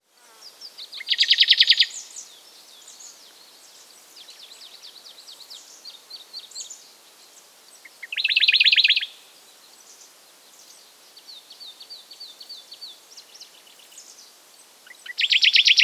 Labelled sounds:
Radde's Warbler (Phylloscopus schwarzi)
- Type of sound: song
- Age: adult
- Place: 乌尔旗汗东北‘(off NE Wuerqihan), China
- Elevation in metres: 770
- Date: 2023-07-17 08:31
- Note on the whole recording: singing bird hopping to the shrubbs behind me excitedly to my pishing